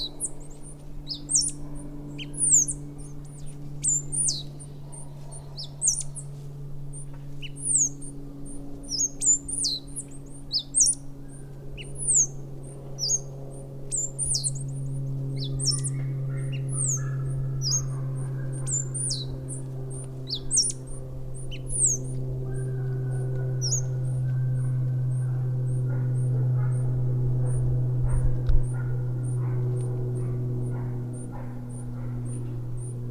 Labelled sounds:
Grey-browed Brushfinch (Arremon assimilis)